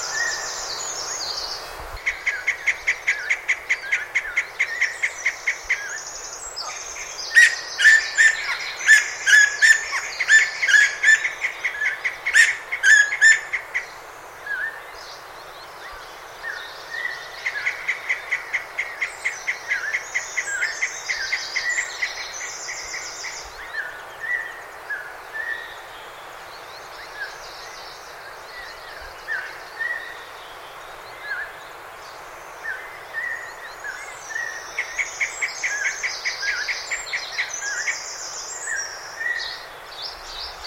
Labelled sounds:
Giant Laughingthrush (Ianthocincla maxima)
- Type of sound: song